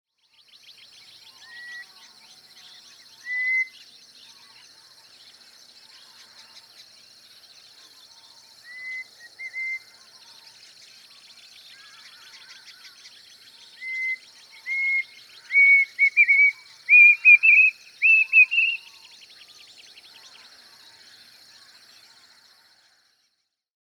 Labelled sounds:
Brush Cuckoo (Cacomantis variolosus)
- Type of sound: song
- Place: Normanton, Carpentaria Shire, Queensland, Australia
- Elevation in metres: 0
- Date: 2022-02-02 08:30